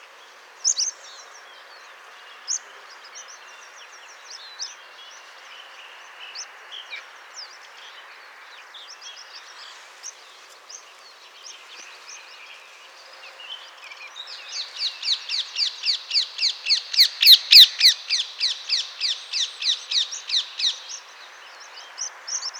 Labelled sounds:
Water Pipit (Anthus spinoletta)
- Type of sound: flight call